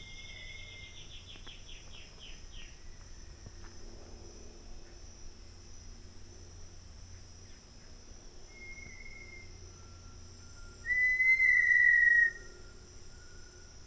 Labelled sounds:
Little Tinamou (Crypturellus soui)
- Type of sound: song